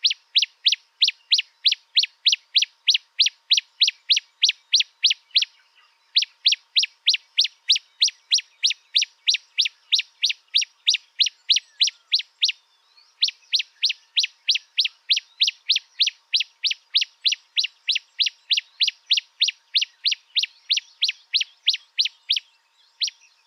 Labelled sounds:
Common Tailorbird (Orthotomus sutorius)
- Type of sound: song